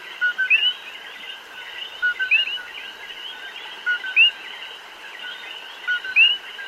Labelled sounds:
Puerto Rican Coqui (Eleutherodactylus coqui)
- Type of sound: advertisement call
- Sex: male
- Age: adult
- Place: Naguabo, Río Blanco, Naguabo, Puerto Rico
- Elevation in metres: 20
- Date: 2013-05-22 20:35